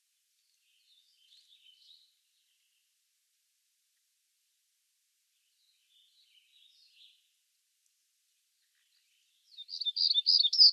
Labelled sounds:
Black-throated Grey Warbler (Setophaga nigrescens)
- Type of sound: song